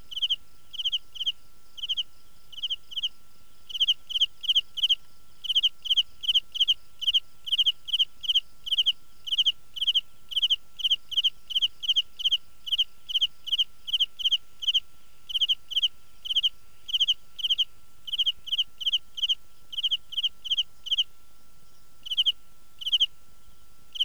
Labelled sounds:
Teleogryllus occipitalis
- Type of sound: calling song
- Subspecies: occipitalis
- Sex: male
- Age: adult
- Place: Kanchanaburi, near Erawan Waterfall, Thailand
- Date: 1988-06-01
- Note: Filename: 0199tele.wav; tape no.: TH4/88; filter: not filtered; anderesMBel